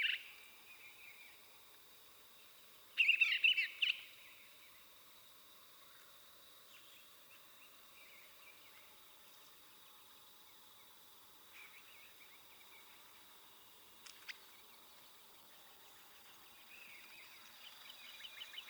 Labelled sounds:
Eastern Bluebird (Sialia sialis)